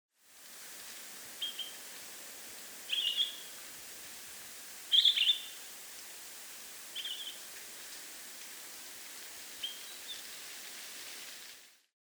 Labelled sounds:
Purple Finch (Haemorhous purpureus)
- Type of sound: flight call
- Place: Forest Road 152 area, off of Gunflint Trail, Superior National Forest (near Grand Marais), Cook County, Minnesota, United States
- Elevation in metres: 550
- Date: 2014-10-19 07:10
- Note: flight over evergreen forest